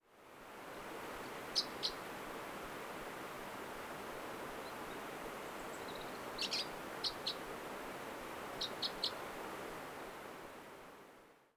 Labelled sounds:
Eurasian Crag Martin (Ptyonoprogne rupestris)
- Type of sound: call
- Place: Villablino (near Rabanal de Arriba), León, Castilla y León, Spain
- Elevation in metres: 1500
- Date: 2023-03-19 11:30